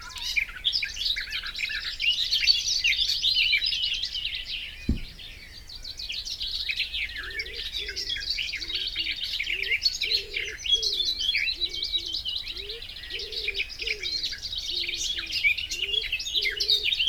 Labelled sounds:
Garden Warbler (Sylvia borin)
- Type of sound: song